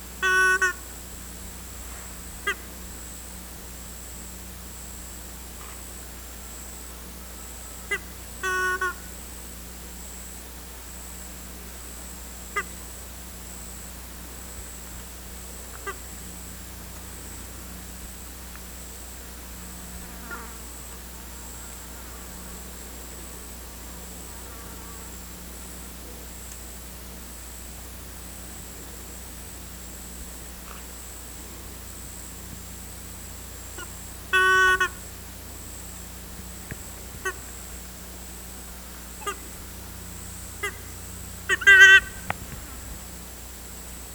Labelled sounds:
Sharp-tailed Ibis (Cercibis oxycerca)
- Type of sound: alarm call